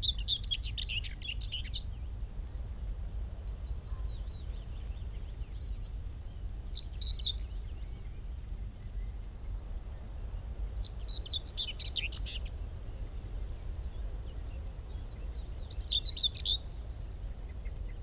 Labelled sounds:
Common Whitethroat (Curruca communis)